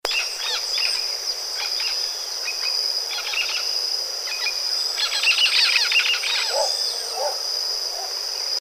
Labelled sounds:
Orange-winged Amazon (Amazona amazonica)
- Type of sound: flight call
- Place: Alhandra, Alhandra, Paraíba, Brazil
- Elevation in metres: 10
- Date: 2013-09-12 08:00